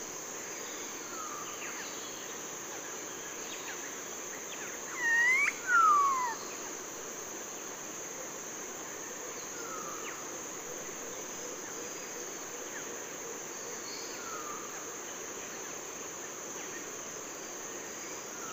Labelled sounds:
Mao (Gymnomyza samoensis)
- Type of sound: song